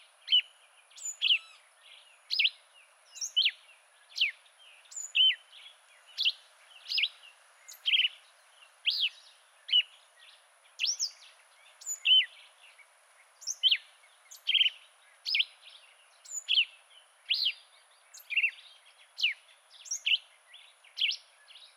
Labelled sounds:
Yellow-green Vireo (Vireo flavoviridis)
- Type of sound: song